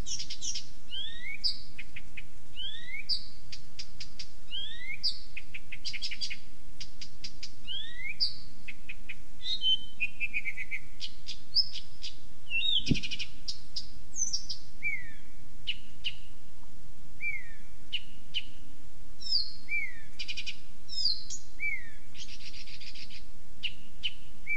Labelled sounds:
Blyth's Reed Warbler (Acrocephalus dumetorum)
- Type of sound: song